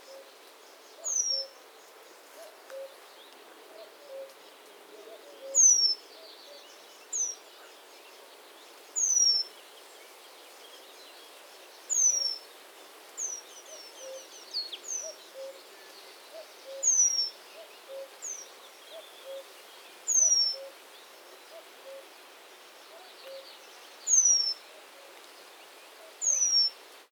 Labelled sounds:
Eurasian Penduline Tit (Remiz pendulinus)
- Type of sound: call